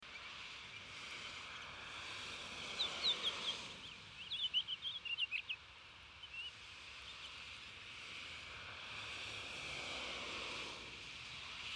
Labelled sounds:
Pine Grosbeak (Pinicola enucleator)
- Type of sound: call
- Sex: female
- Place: Brookline, Hillsborough County, New Hampshire, United States
- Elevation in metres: 70
- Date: 2020-11-21 10:00
- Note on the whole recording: Feeding in a Crab apple tree